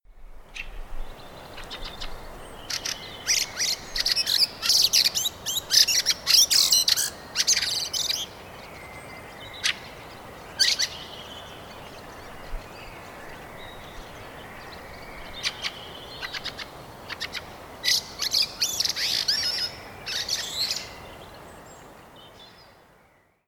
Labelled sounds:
Fieldfare (Turdus pilaris)
- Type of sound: call, flight call, song
- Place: Ruotila, Kouvola, Kymenlaakso, Finland
- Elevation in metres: 40
- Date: 2017-05-13 02:30